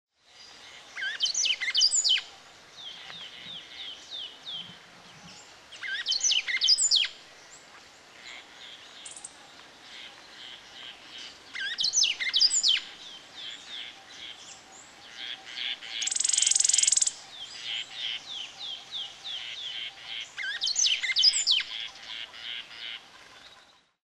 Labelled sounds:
Chestnut-crowned Sparrow-Weaver (Plocepasser superciliosus)
- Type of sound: call, song
- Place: Kiang West, Lower River, Gambia
- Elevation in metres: 40
- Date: 2018-06-22 09:15